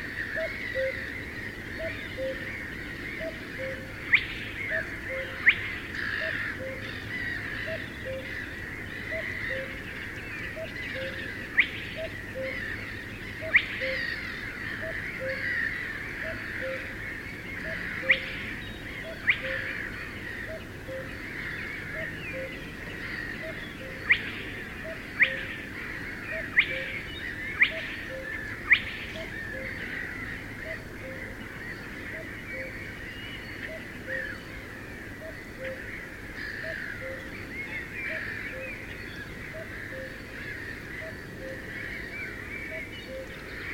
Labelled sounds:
Spotted Crake (Porzana porzana)
- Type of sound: song